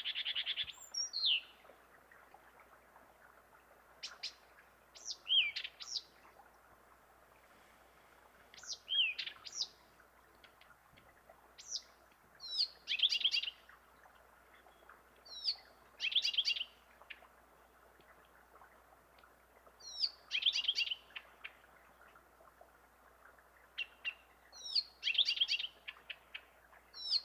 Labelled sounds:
Blyth's Reed Warbler (Acrocephalus dumetorum)
- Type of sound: song